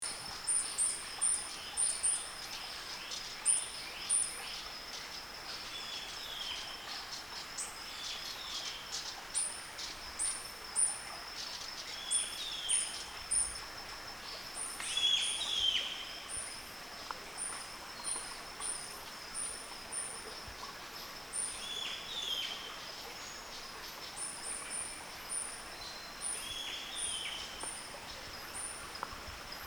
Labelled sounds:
Bicolored Flowerpecker (Dicaeum bicolor)
- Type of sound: call
- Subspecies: bicolor
- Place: Mindanao; Zamboanga, Cabo Negro, Philippines
- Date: 2009-12-09
- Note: Previously published on AVoCet as AV8132. Certainty: slightly less than 100%. ID determined by: probably this species, according to narration; no comparable reference material seen. GPS: estimate